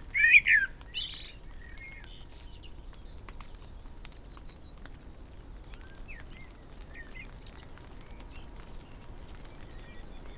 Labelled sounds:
Common Blackbird (Turdus merula)
- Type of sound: song